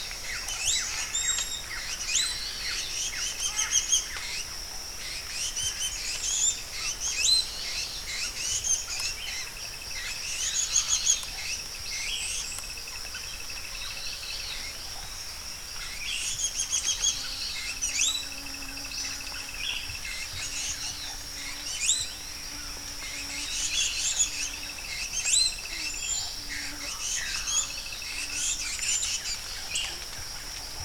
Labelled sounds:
Green-backed Becard (Pachyramphus viridis)
- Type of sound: call